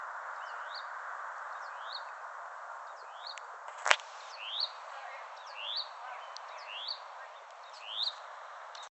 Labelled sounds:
Hutton's Vireo (Vireo huttoni)
- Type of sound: call
- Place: Reef Townsite Campground, Carr Canyon, Cochise Co., Arizona, United States
- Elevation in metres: 2200
- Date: 2017-05-20 12:30
- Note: Recording filtered and amplified Bird calling from mixed pine/oak forest along road in vicinity of Reef Townsite Campground, Carr Canyon Flycatcher-type